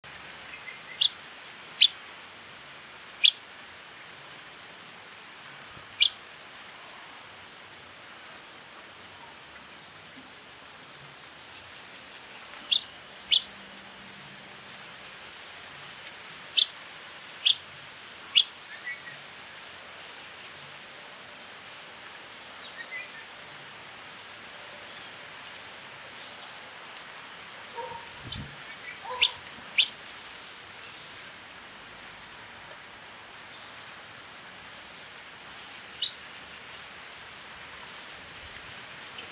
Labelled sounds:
Seven-colored Tanager (Tangara fastuosa)
- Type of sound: alarm call, song
- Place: Camaragibe, Pernambuco, Brazil
- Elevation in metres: 120
- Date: 2018-08-03 15:35
- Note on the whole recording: Esse canto me pareceu de alerta pois a ave estava se alimentando em um comedouro e como era exposto me parecia um pouco estressada